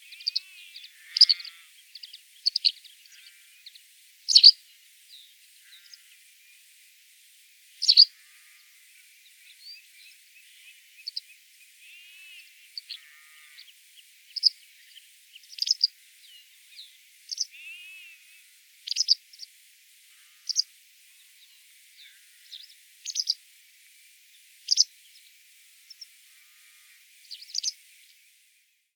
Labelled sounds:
White Wagtail (Motacilla alba)